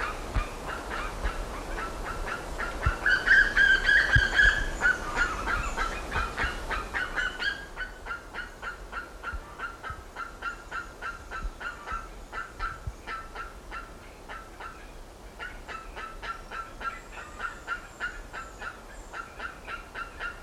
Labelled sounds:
Andean Guan (Penelope montagnii)